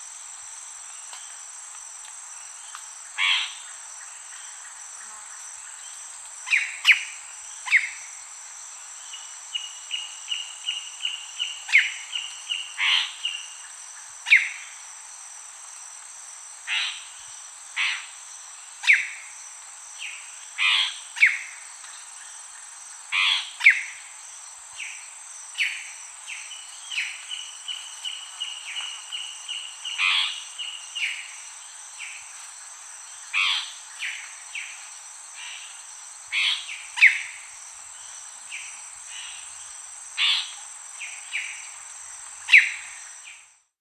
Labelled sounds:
White-lined Antbird (Myrmoborus lophotes)
- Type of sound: call